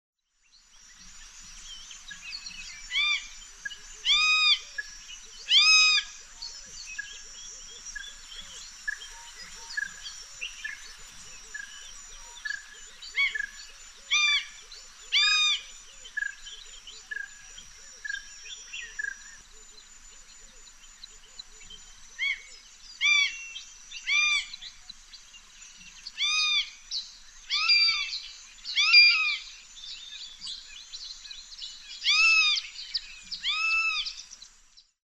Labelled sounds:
Long-crested Eagle (Lophaetus occipitalis)
- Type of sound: call
- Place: Queen Elizabeth National Park, Uganda
- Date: 2022-06-23 16:00
- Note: Presumably this species. Calling bird not seen but an adult of the same species was at close range. Possibly juvenile begging call